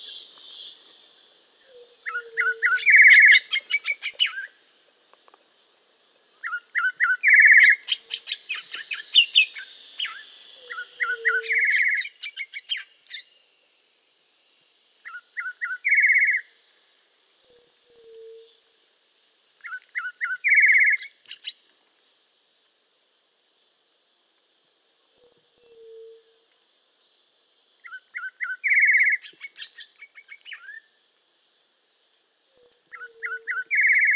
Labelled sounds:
Blue-grey Saltator (Saltator coerulescens)